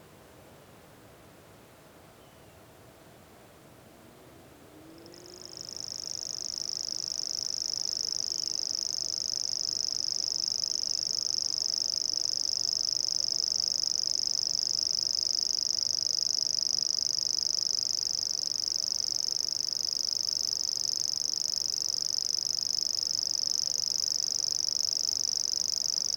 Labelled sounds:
Common Grasshopper Warbler (Locustella naevia)
- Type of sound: song